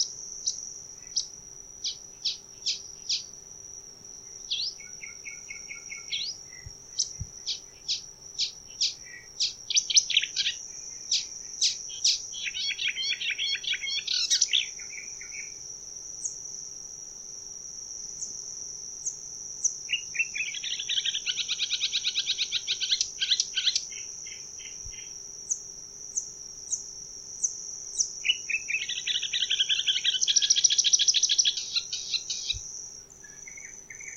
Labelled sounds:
Marsh Warbler (Acrocephalus palustris)
- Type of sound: song